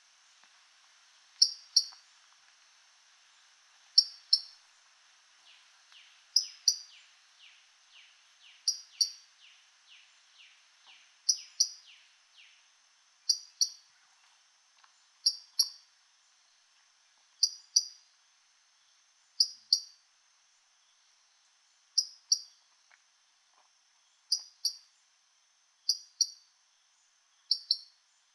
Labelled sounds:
Green Malkoha (Ceuthmochares australis)
- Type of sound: song